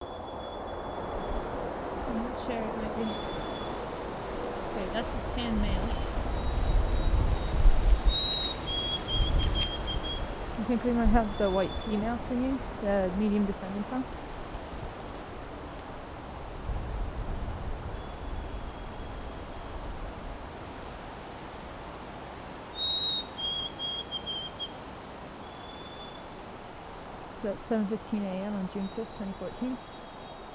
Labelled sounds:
White-throated Sparrow (Zonotrichia albicollis)
- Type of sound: song
- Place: White Court, Canada
- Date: 2016-06-05 07:15